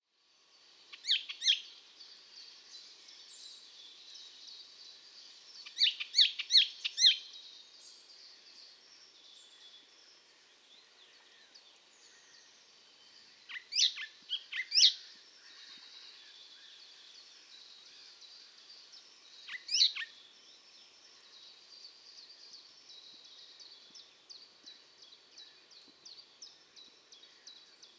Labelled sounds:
Icterine Warbler (Hippolais icterina)
- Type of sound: song, subsong
- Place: Tähtvere Parish, Tartu maakond, Estonia
- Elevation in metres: 30
- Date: 2020-07-04 22:00